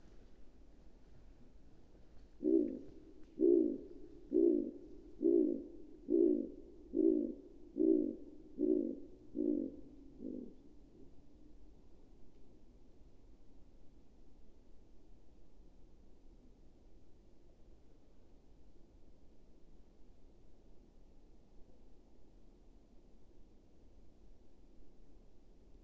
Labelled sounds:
Great Grey Owl (Strix nebulosa)
- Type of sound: song
- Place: Uppland, Sweden
- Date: 2024-03-23 23:00
- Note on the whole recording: SNR 51dB(ISO/ITU)